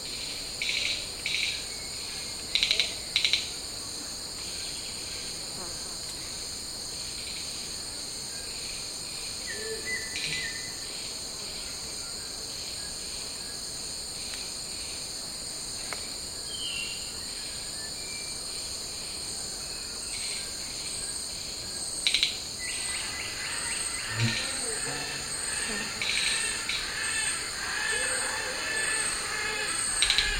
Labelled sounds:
Lawrence's Thrush (Turdus lawrencii)